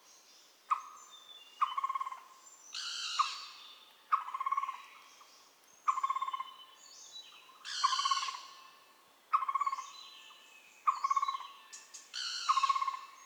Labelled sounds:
Blue-throated Barbet (Psilopogon asiaticus)
- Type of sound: call, song
- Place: Doi Chiang Dao checkpoint Rd, Thailand
- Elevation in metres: 950
- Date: 2019-05-07 12:40